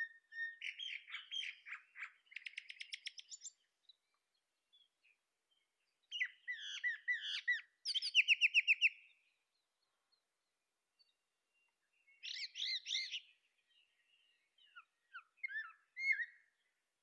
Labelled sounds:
Chinese Blackbird (Turdus mandarinus)
- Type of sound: song